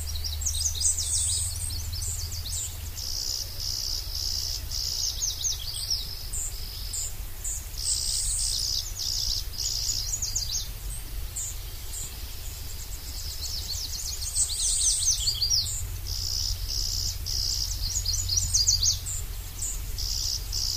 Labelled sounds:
Clay-colored Sparrow (Spizella pallida)
- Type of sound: song